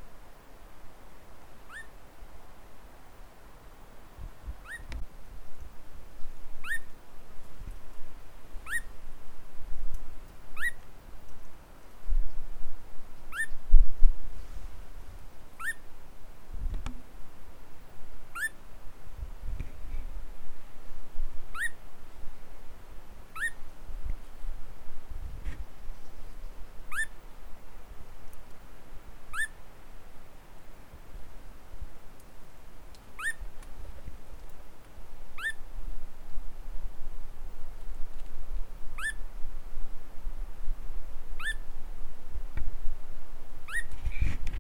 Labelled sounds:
Blackish Tapaculo (Scytalopus latrans)
- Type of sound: call